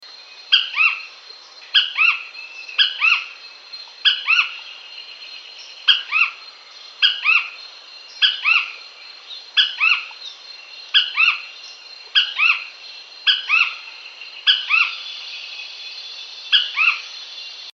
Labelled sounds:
Ruddy Spinetail (Synallaxis rutilans)
- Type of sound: song
- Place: Junglaven Lodge, Amazonas, Venezuela
- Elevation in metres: 120
- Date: 2009-03-09